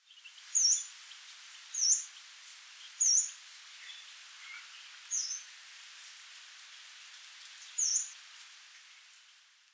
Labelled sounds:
Yellow-browed Warbler (Phylloscopus inornatus)
- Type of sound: call
- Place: Green Climbers Home, Thakhek, Khammouane, Laos
- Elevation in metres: 220
- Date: 2022-02-25 07:30